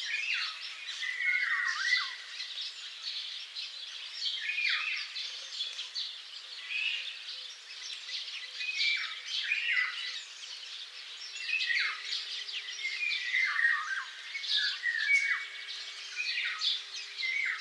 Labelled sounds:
Eurasian Golden Oriole (Oriolus oriolus)
- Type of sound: song